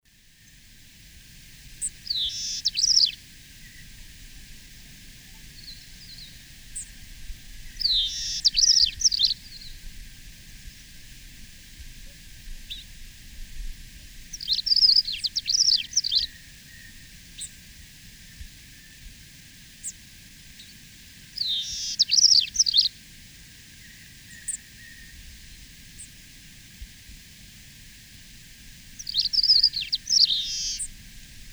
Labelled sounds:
Paramo Pipit (Anthus bogotensis)
- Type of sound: song
- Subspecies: bogotensis
- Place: Pichincha: NE-slope of Volcán Pichincha, Ecuador
- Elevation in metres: 3500